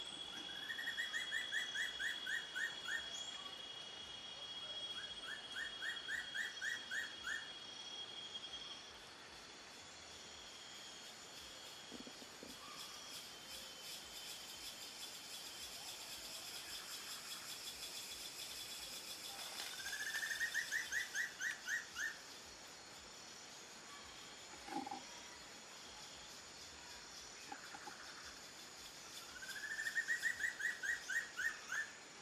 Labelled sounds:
Buff-throated Woodcreeper (Xiphorhynchus guttatus)
- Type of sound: song
- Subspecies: guttatoides
- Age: adult
- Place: Tapete verde - Parauapebas, Pará, Brazil
- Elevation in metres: 170
- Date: 2023-09-08 10:25
- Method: in the hand